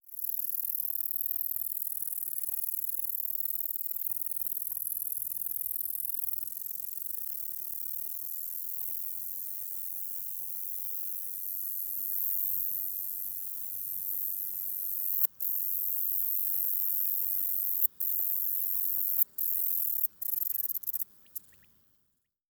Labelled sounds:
Large Saw-tailed Bush-cricket (Polysarcus denticauda)
- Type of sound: calling song
- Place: Bagnères-de-Luchon, Haute-Garonne, Occitanie, France
- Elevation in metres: 1700
- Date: 2023-08-06 12:55